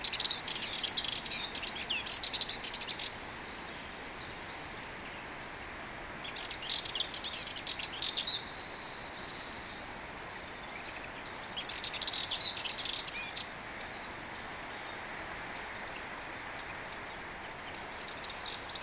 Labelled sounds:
Sardinian Warbler (Curruca melanocephala)